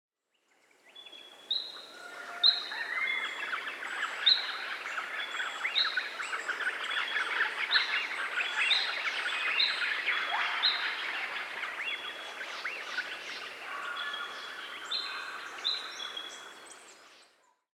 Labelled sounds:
Crimson Rosella (Platycercus elegans)
- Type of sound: call
- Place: Mummel Gulf National Park, New South Wales, Australia
- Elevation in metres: 1200
- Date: 2020-06-25 08:00
- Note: Chattering